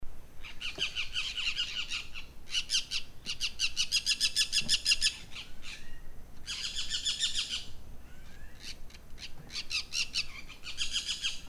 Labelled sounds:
Orange-fronted Parakeet (Eupsittula canicularis)
- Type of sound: call
- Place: ~ 1.5km north of San Pancho Nayarit Mexico, Mexico
- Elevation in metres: 40
- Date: 2008-12-15
- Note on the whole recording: unknow number of birds in thick canopy